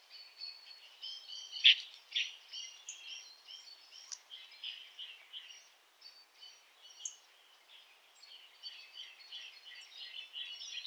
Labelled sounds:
Rustic Bunting (Emberiza rustica)
- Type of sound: song